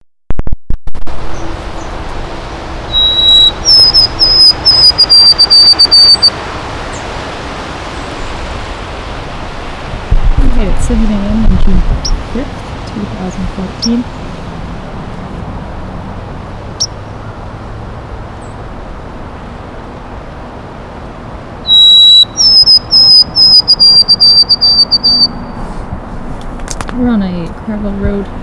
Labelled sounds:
White-throated Sparrow (Zonotrichia albicollis)
- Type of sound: song
- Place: White Court, Canada
- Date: 2016-06-05 07:00
- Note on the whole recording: Song type: Ascending. Stroph Type: Doublet